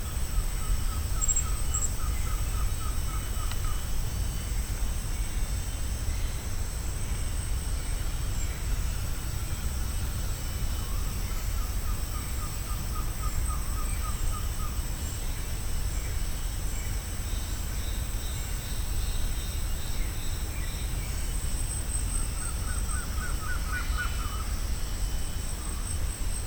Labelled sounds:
Gartered Trogon (Trogon caligatus)
- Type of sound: song